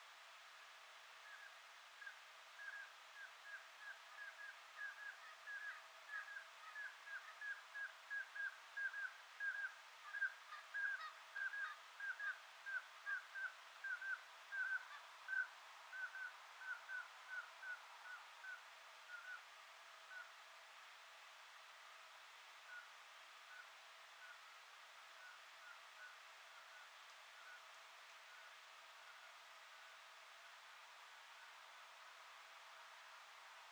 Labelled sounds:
Common Scoter (Melanitta nigra)
- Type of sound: nocturnal flight call
- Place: Sösdala, Hässleholm Municipality, Skåne län, Sweden
- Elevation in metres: 100
- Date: 2021-04-10 23:30